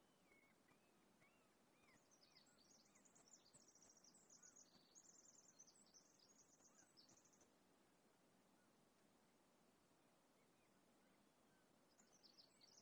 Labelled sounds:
Pacific Wren (Troglodytes pacificus)
- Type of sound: song